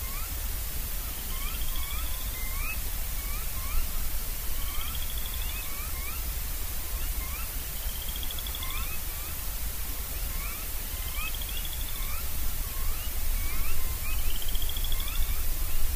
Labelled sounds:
Sora (Porzana carolina)